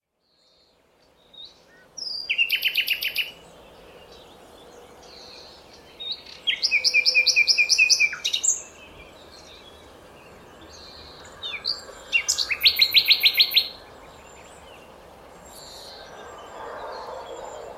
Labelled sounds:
Common Nightingale (Luscinia megarhynchos)
- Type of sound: song
- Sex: male
- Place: Gmina Wołów (near Lubiąż), wołowski, Lower Silesian Voivodeship, Poland
- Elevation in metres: 100
- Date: 2014-05-05 07:00
- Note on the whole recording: Habitat: bushes of blackthorn